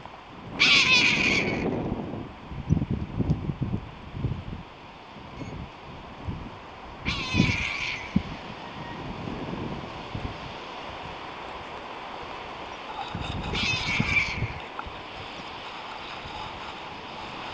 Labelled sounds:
Harris's Hawk (Parabuteo unicinctus)
- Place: Taratara, Venezuela
- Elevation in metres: 40
- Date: 2020-08-15 10:30